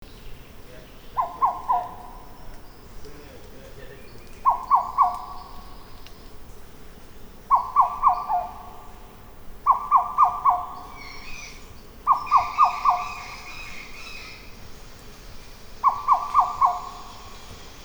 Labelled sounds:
Madagascar Cuckoo (Cuculus rochii)
- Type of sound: song
- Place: Moramanga, Toamasina, Madagascar
- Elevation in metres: 950
- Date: 2010-11-19 08:00